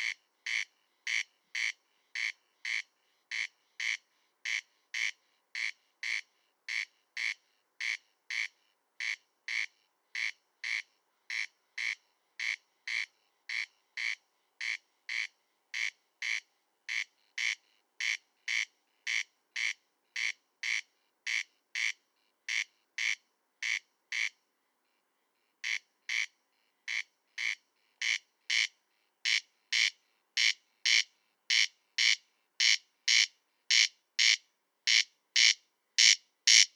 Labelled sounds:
Corn Crake (Crex crex)
- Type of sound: song